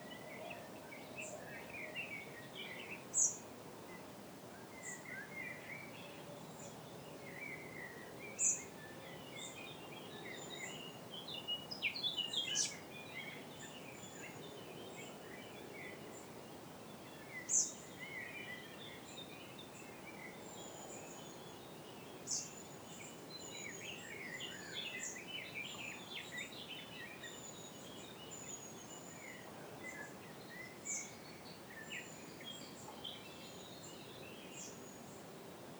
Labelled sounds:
Spotted Flycatcher (Muscicapa striata)